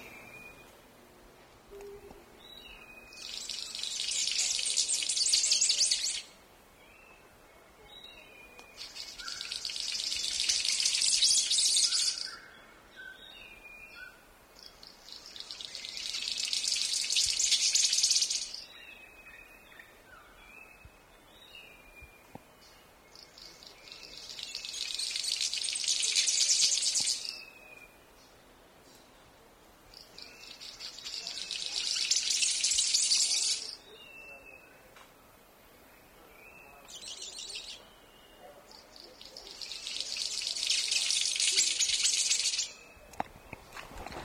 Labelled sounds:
King of Saxony Bird-of-paradise (Pteridophora alberti)
- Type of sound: song